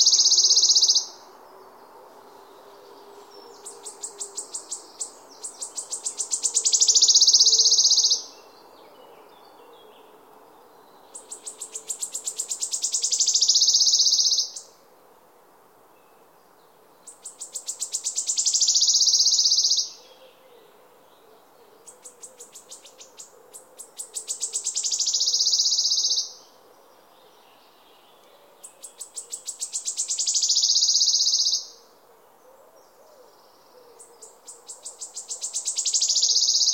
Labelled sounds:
Wood Warbler (Phylloscopus sibilatrix)
- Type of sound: song